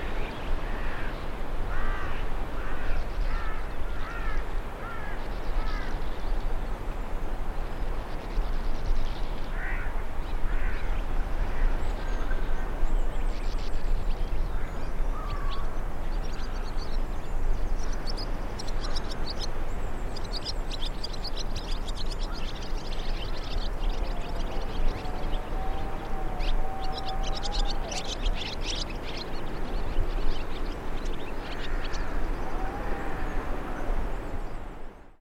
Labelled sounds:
Barn Swallow (Hirundo rustica)